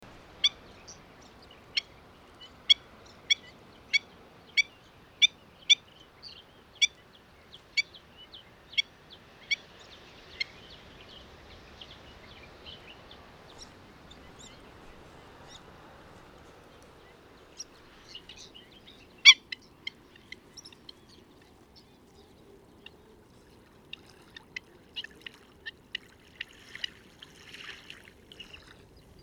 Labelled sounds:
Black-winged Stilt (Himantopus himantopus)
- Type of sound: call
- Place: Bundala National Park, Sri Lanka
- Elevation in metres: 10
- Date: 2014-04-03 16:50